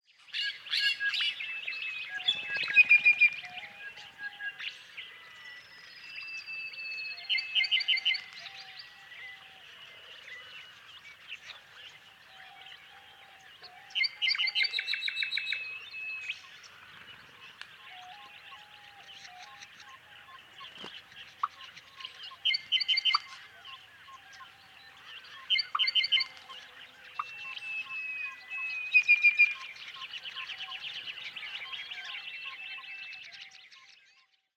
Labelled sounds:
White-fronted Honeyeater (Purnella albifrons)
- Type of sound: song
- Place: White Cliffs, Central Darling Shire Council, New South Wales, Australia
- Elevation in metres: 160
- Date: 2020-08-25 06:30